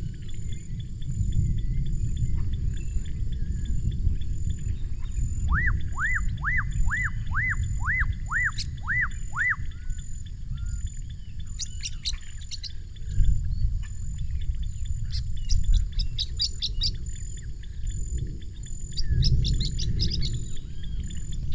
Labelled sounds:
Black-capped Donacobius (Donacobius atricapilla)